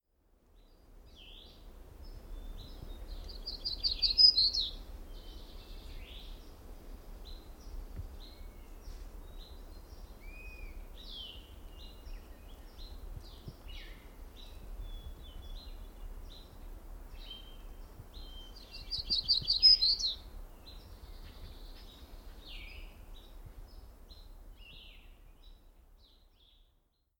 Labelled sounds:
Black-throated Grey Warbler (Setophaga nigrescens)
- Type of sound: song
- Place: South Fork Trail, Portal, Cochise County, Arizona, United States
- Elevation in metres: 1500
- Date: 2017-05-10 10:00